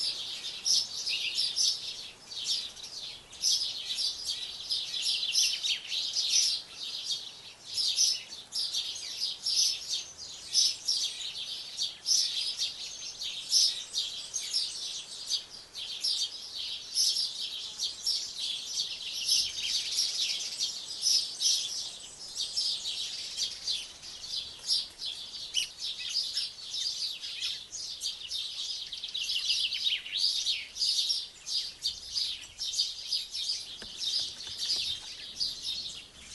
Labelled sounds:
House Sparrow (Passer domesticus)